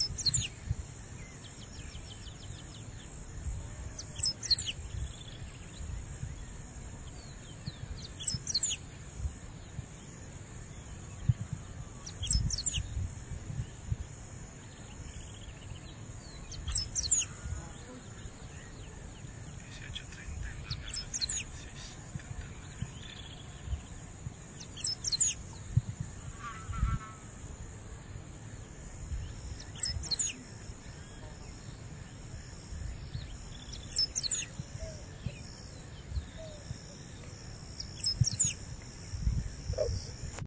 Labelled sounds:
Pampa Finch (Embernagra platensis)
- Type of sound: song